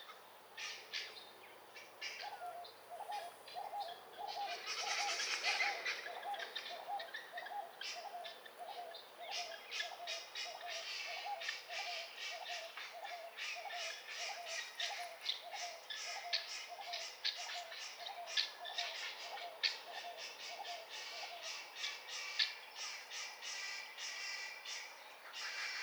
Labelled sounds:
Helmeted Guineafowl (Numida meleagris)
- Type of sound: call